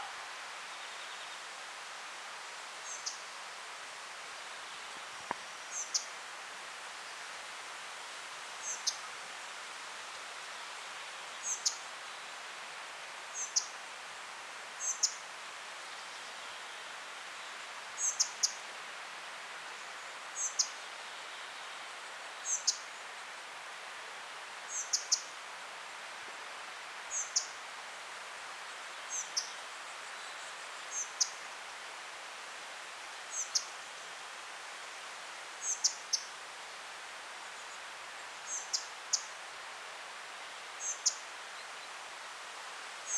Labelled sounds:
Spotted Flycatcher (Muscicapa striata)
- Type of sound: song